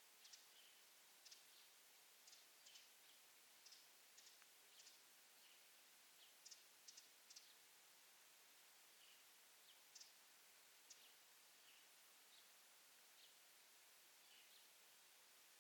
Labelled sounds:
Ruby-crowned Kinglet (Corthylio calendula)
- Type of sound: alarm call